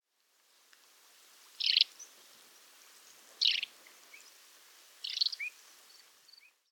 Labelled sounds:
Mediterranean Short-toed Lark (Alaudala rufescens)
- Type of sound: flight call
- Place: Bajo Guadalquivir (near Caserío la Algaida), Cádiz, Andalucía, Spain
- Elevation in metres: 0
- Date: 2021-11-17 16:30